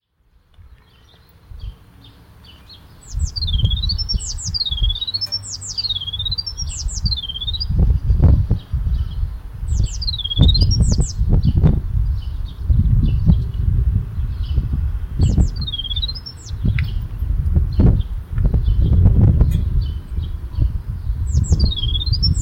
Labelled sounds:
Eurasian Blue Tit (Cyanistes caeruleus)
- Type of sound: song, unusual song
- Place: Eriskirch FN, Baden-Württemberg, Germany
- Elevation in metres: 400
- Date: 2017-03-26 11:00